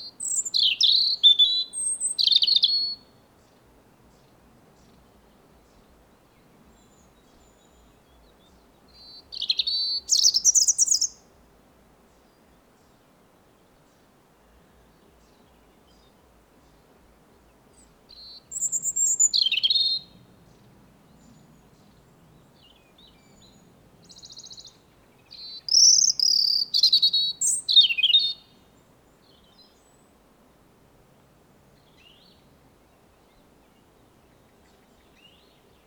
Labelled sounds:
European Robin (Erithacus rubecula)
- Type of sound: song